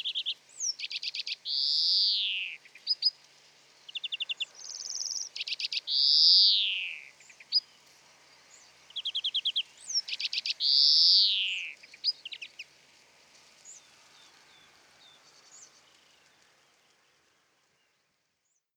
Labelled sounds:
European Greenfinch (Chloris chloris)
- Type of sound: song